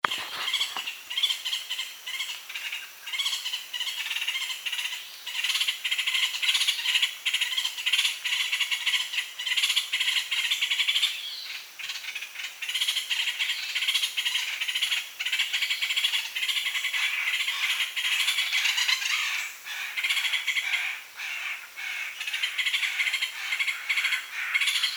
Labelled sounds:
Red-headed Woodpecker (Melanerpes erythrocephalus)
- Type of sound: alarm call, call
- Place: Tama (near Burlington), Des Moines, Iowa, United States
- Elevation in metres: 220
- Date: 2017-07-27 10:30
- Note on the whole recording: About 70ft from me in dense deciduous forest. Family group of 4-5 birds harassing a perched Barred Owl